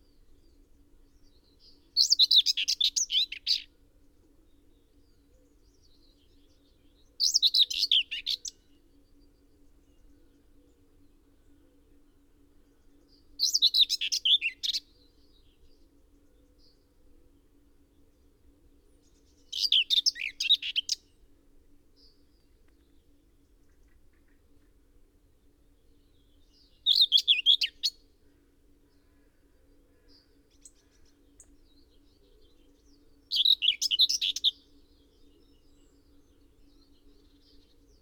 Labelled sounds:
Common Whitethroat (Curruca communis)
- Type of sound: song